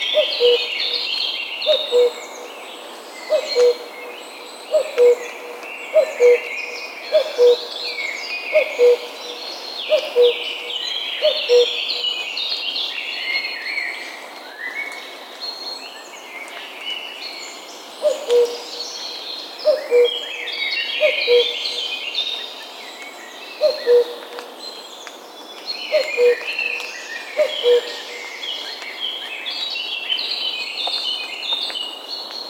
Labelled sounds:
Common Cuckoo (Cuculus canorus)
- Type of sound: song